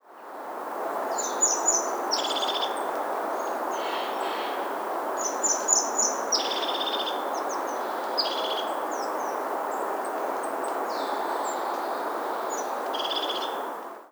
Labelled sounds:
European Crested Tit (Lophophanes cristatus)
- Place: Gemeinde Schlins (near Schlins), Feldkirch, Vorarlberg, Austria
- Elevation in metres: 550
- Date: 2023-01-11 10:00